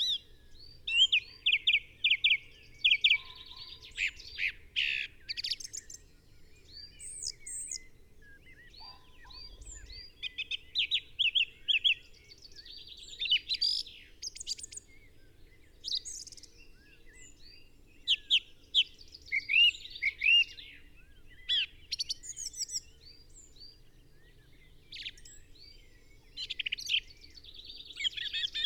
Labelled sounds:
Song Thrush (Turdus philomelos)
- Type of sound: song